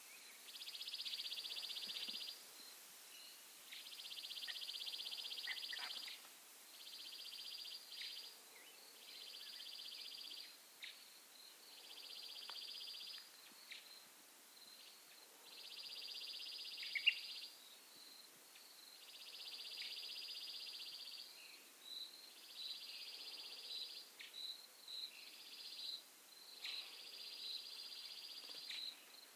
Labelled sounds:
Chipping Sparrow (Spizella passerina)
- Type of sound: song
- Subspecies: arizonae
- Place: Water Canyon, Socorro County, New Mexico, United States
- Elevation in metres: 2100
- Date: 2013-07-14 6:00
- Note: Just outside Water Canyon Campground, in fairly open juniper scrub habitat. Shortened interval between the first two songs, otherwise natural intervals, unusually short for this species